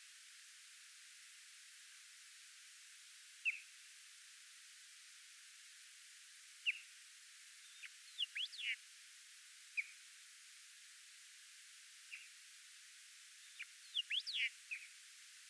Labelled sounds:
Long-tailed Meadowlark (Leistes loyca)
- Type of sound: song